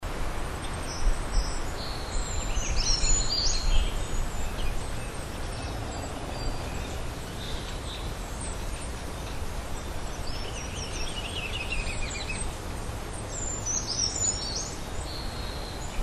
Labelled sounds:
Brown Creeper (Certhia americana)
- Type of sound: song
- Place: East Sooke Park, Aylard Farm, Vancouver Island, BC, Canada
- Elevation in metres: 50
- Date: 2012-03-24 08:30